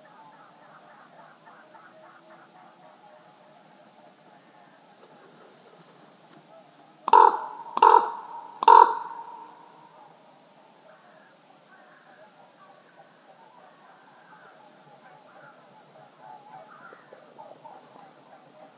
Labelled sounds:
Northern Raven (Corvus corax)
- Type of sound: call